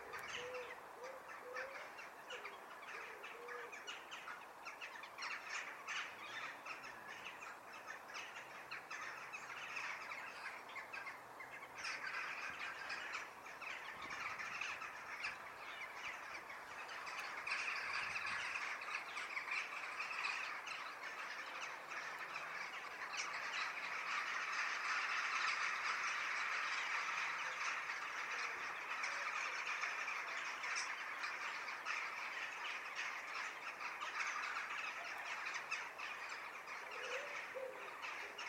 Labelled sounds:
Western Jackdaw (Coloeus monedula)